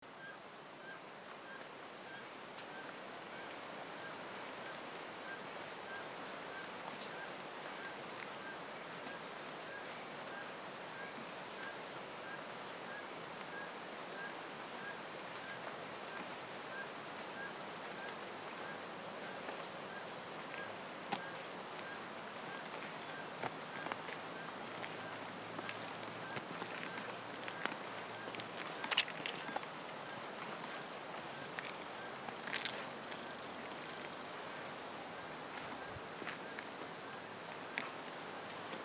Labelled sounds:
Crimson-rumped Toucanet (Aulacorhynchus haematopygus)
- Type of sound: song
- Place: Reserva Natural de las Aves El Pangán, Carretera a Barbacoas, Junin, Nariño., Colombia
- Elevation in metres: 1100
- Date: 2020-03-18 07:42